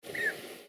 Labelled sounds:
Siberian Crane (Leucogeranus leucogeranus)
- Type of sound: call
- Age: juvenile
- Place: Qingshui Wetland, Jinshan Township, Taipei County, Taiwan
- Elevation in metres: 0
- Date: 2014-12-18 13:00
- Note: Straggler